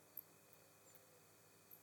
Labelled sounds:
European Robin (Erithacus rubecula)
- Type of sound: nocturnal flight call
- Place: Baix Camp (near Riudecols), Tarragona, Catalunya, Spain
- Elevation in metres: 320
- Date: 2020-09-22 00:30